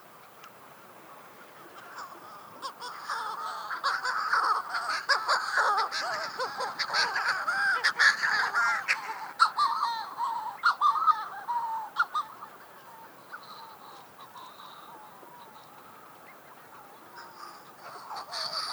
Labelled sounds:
Manx Shearwater (Puffinus puffinus)
- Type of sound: Night flight calling